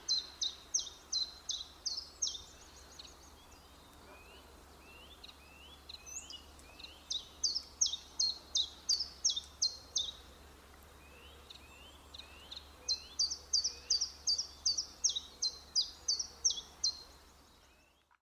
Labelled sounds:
Common Chiffchaff (Phylloscopus collybita)
- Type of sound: song